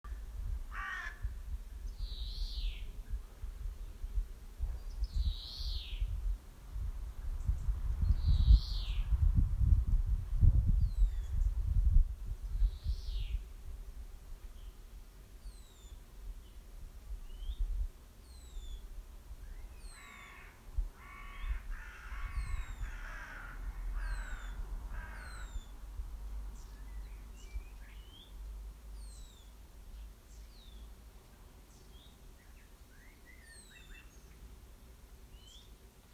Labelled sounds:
European Greenfinch (Chloris chloris)
- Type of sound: call, subsong
- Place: San Vito (near Trento), Trentino, Trentino-Alto Adige, Italy
- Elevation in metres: 340
- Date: 2020-03-31 08:30